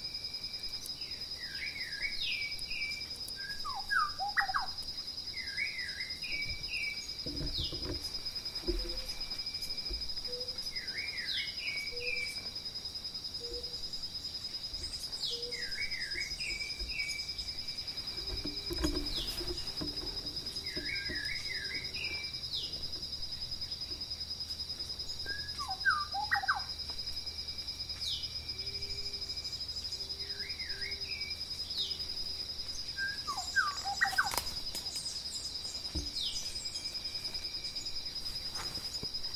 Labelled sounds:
Black-bellied Wren (Pheugopedius fasciatoventris)